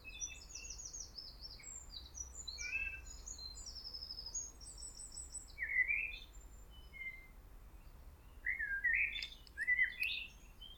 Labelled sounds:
Common Blackbird (Turdus merula)
- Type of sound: song